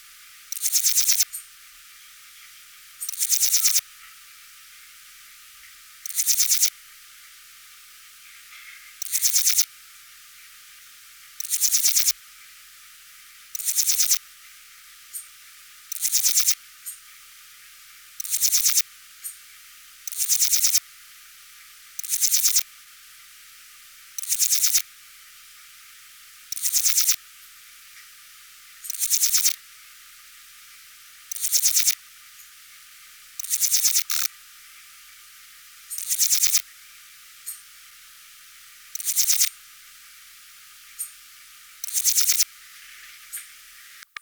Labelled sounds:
Slim Greek Bush-cricket (Parnassiana tenuis)
- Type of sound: calling song